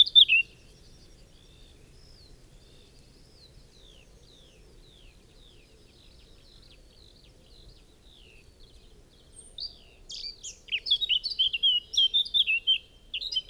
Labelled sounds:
Eurasian Blackcap (Sylvia atricapilla)
- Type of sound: song